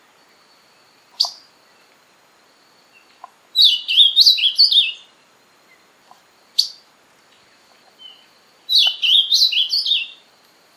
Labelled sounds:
Blackish-blue Seedeater (Amaurospiza moesta)
- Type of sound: call, song
- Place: Santa Rita do Novo Destino, Goiás, Chácara Jayrson, Brazil
- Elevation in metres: 500
- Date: 2022-06-18 7:45